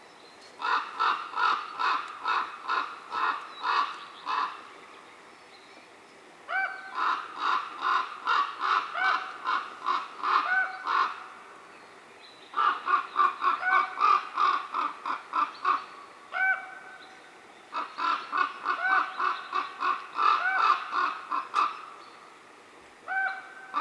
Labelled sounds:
Northern Raven (Corvus corax)
- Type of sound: duet, duet of a pair
- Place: Lieksa (near Haaravaara), Pielinen Karelia, North Karelia, Finland
- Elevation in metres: 160
- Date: 2022-05-25 04:30